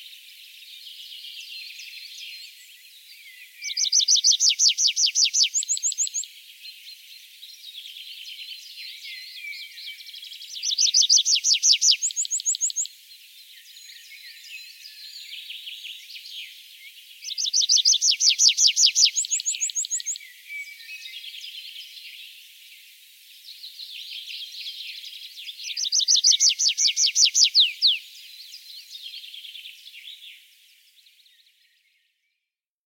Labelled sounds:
Tree Pipit (Anthus trivialis)
- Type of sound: song